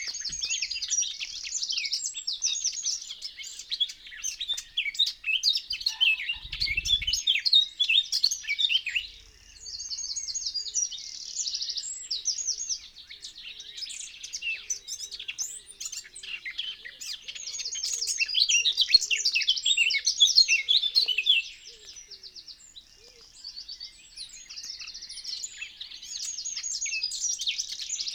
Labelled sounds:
Eurasian Blackcap (Sylvia atricapilla)
- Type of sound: song